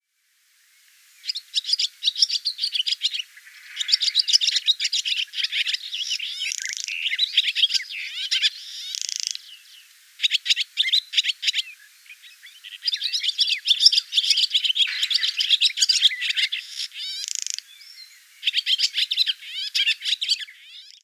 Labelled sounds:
Barn Swallow (Hirundo rustica)
- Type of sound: song
- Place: Verdalsora, Verdal, Nord-Trøndelag, Norway
- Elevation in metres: 0
- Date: 2015-06-18 12:00